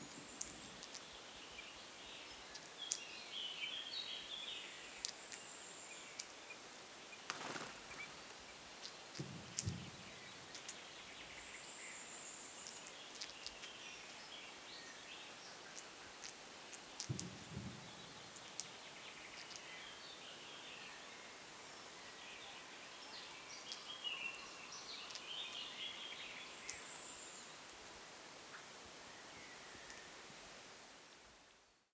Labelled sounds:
Azores Bullfinch (Pyrrhula murina)
- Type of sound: call